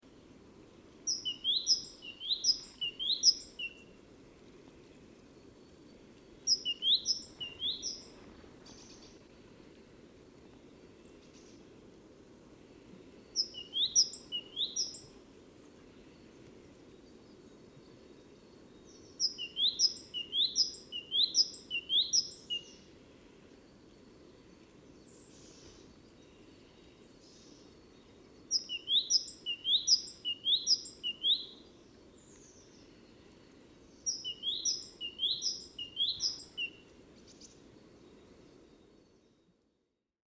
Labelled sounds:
Great Tit (Parus major)
- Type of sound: song
- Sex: male
- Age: adult
- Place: Helgøya, Ringsaker, Hedmark, Norway
- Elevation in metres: 280
- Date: 2021-03-03 12:08